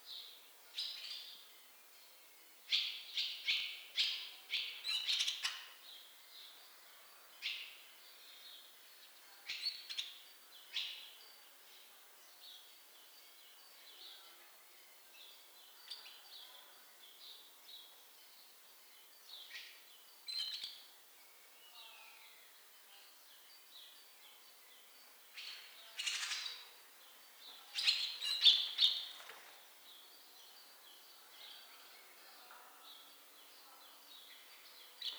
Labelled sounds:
Barn Swallow (Hirundo rustica)